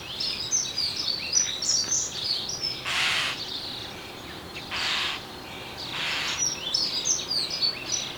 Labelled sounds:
Dunnock (Prunella modularis)
- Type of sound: song
- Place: Gedser, Danmarksgade, Denmark
- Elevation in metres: 8
- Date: 2017-05-26 07:01